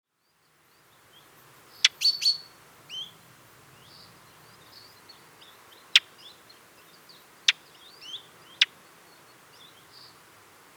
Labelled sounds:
Ring Ouzel (Turdus torquatus)
- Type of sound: call
- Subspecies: torquatus
- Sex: male
- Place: Skagen, Frederikshavn Municipality, North Denmark Region, Denmark
- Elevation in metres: 10
- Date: 2017-04-16 08:30
- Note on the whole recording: During migration. Sitting in the top of a tall spruce, and adds two song phrases at the end before flying on